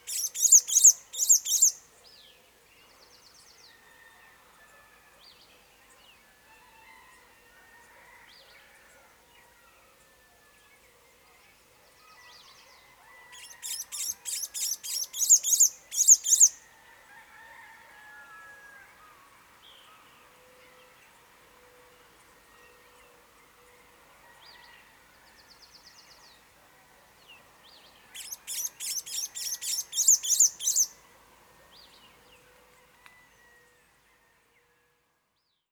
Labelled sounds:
Lesser Antillean Bullfinch (Loxigilla noctis)
- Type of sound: song